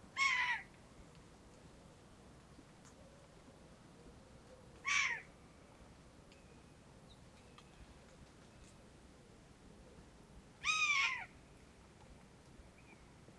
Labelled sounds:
Eurasian Jay (Garrulus glandarius)
- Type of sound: call